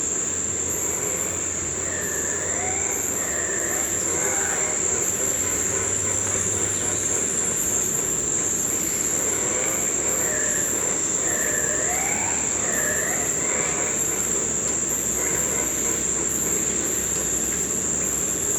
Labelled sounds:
Andean Cock-of-the-rock (Rupicola peruvianus)
- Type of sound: call
- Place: Cordillera Escalera, Koepcke's Hermit feeding station, San Martin, Peru
- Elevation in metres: 750
- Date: 2022-11-07 14:00
- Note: from far